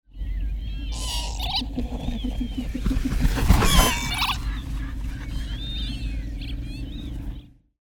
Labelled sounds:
Northern Lapwing (Vanellus vanellus)
- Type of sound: flight call, wings
- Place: Masovian Voivodeship, Poland
- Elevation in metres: 110
- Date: 2020-04-23 19:00